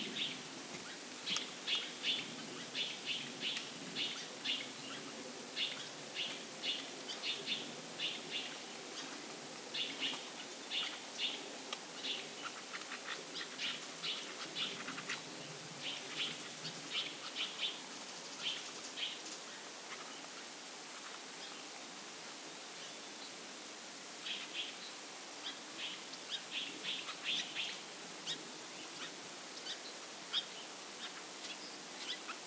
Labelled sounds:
Bewick's Wren (Thryomanes bewickii)
- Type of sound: call